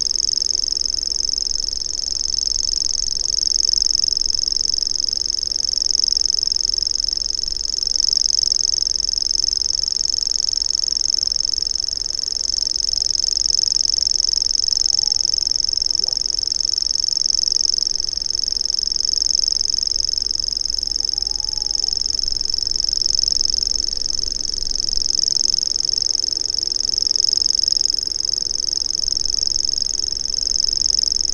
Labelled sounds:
Common Grasshopper Warbler (Locustella naevia)
- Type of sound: song